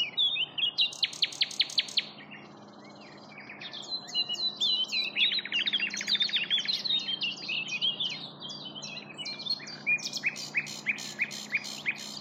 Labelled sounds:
Common Nightingale (Luscinia megarhynchos)
- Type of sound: song